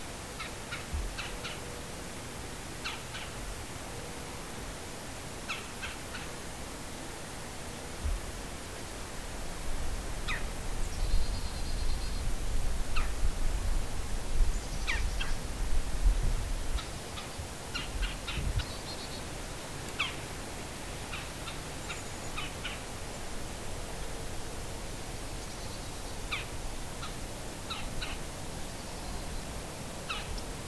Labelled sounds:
Red-bellied Woodpecker (Melanerpes carolinus)
- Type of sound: call
- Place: Guthrie, Logan County, Oklahoma, United States
- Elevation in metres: 280
- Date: 2014-11-15 10:00
- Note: hunting/feeding in top of tree